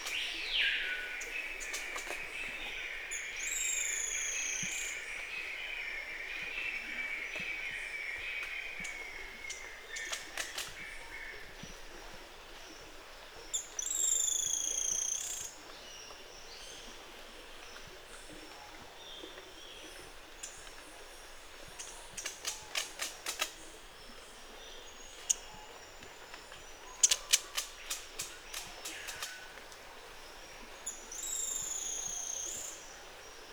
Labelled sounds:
Golden-crowned Spadebill (Platyrinchus coronatus)
- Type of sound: song